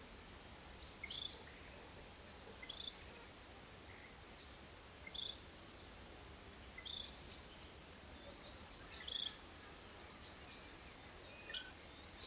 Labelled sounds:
Iberian Grey Shrike (Lanius meridionalis)
- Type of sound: song